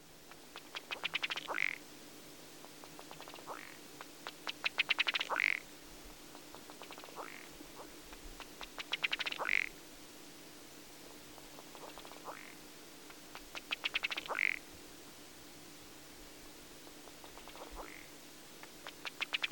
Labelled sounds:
Ruddy Duck (Oxyura jamaicensis)
- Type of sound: call
- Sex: male
- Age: adult
- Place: Okanagan-Similkameen D (near Cawston), Okanagan-Similkameen, British Columbia, Canada
- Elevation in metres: 480
- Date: 1985-04-05 11:00